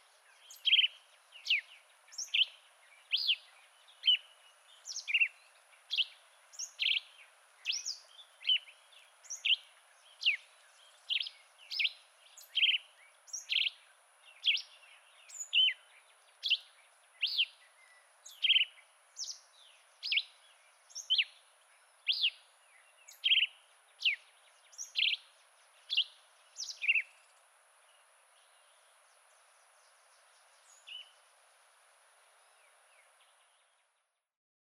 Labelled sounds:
Yellow-green Vireo (Vireo flavoviridis)
- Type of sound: song